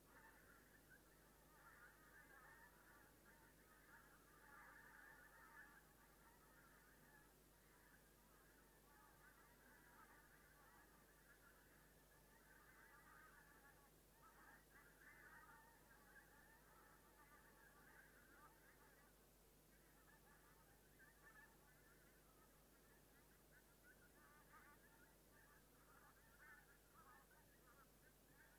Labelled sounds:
Pink-footed Goose (Anser brachyrhynchus)
- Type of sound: nocturnal flight call